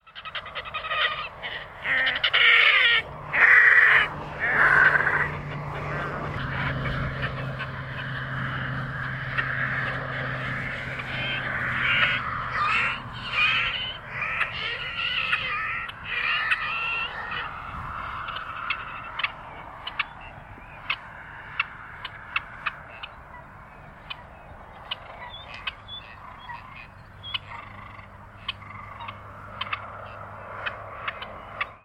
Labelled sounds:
Red-necked Grebe (Podiceps grisegena)
- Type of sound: song
- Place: Linumer Teiche, Ostprignitz-Ruppin (near Fehrbellin), Brandenburg, Germany
- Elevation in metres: 30
- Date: 2010-04-22 00:00